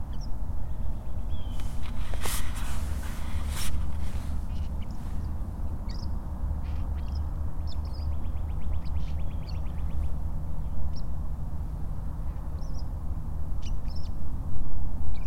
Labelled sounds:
Northern Shrike (Lanius borealis)
- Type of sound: call
- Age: adult
- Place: Hyland Lake Park Reserve - Recreation Area (near Bloomington), Hennepin County, Minnesota, United States
- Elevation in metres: 260
- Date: 2020-03-11 11:30
- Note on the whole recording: All recordings from this date are the same individual. Unfortunate amount of background noise. Bird was doing a lot of vocalization from atop small trees in a semi-open area on hilltop that typically holds one shrike every winter here